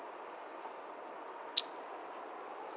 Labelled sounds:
Cetti's Warbler (Cettia cetti)
- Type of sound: call
- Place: Marais de Mousterlin, France
- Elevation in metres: 10
- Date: 2023-12-15 09:30
- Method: in the hand